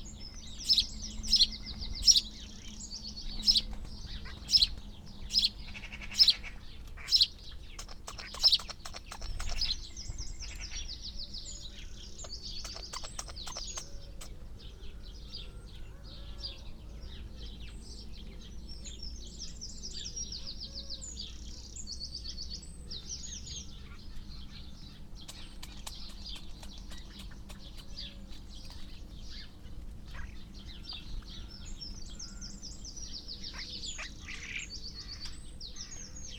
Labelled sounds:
Common Starling (Sturnus vulgaris)